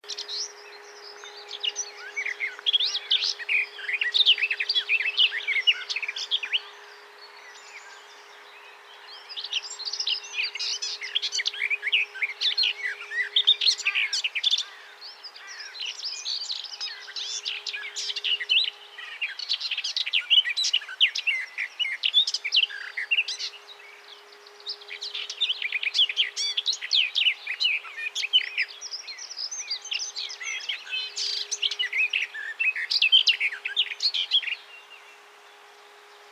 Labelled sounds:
Garden Warbler (Sylvia borin)
- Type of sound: song
- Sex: male
- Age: adult
- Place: Leverkusen-Bürrig, am Mühlgraben, Germany
- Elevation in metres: 40
- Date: 2022-05-06 13:03